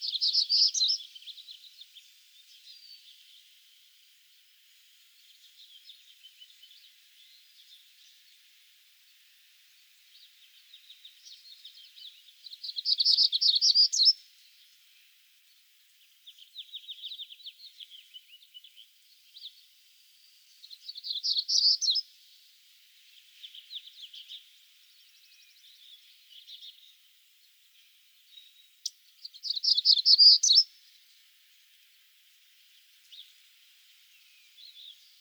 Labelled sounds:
Black-throated Grey Warbler (Setophaga nigrescens)